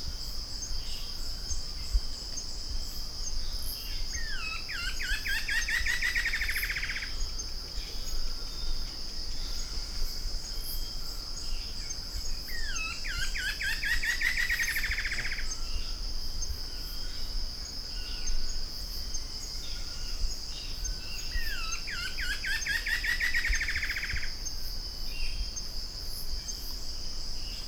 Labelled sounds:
Common Paradise Kingfisher (Tanysiptera galatea)
- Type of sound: song